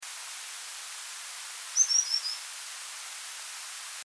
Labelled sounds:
Common Sandpiper (Actitis hypoleucos)
- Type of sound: nocturnal flight call
- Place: Great Britain (near Hexham), Northumberland, England, United Kingdom
- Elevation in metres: 150
- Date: 2022-08-10 01:00
- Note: Nocmig recording from gaden using AudioMoth 1.2.0, 32000 sampling rate. Analysed in Audition and 1 kHz hpf applied and normalized to -6 dB. Clear, dry, very light winds